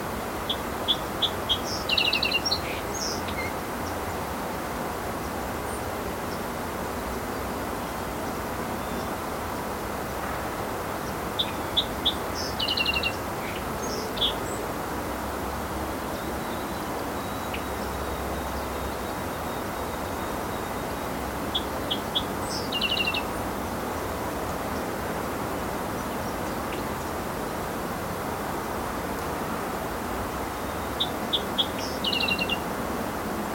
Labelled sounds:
Song Sparrow (Melospiza melodia)
- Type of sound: song
- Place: Hawk Rise Sanctuary (near Linden), Union County, New Jersey, United States
- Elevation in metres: 0
- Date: 2020-10-19 07:00